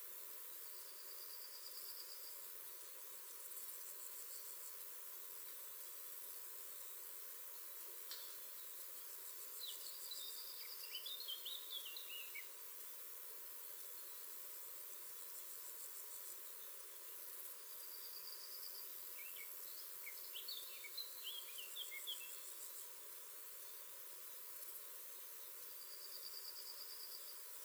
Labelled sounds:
Eurasian Blackcap (Sylvia atricapilla)
- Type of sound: song